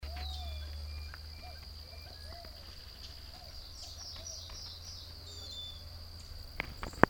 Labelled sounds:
Red-billed Pigeon (Patagioenas flavirostris)
- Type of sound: song
- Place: Reserva Guajiquiro, La Paz, Honduras
- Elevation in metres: 2100
- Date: 2015-12-15 08:00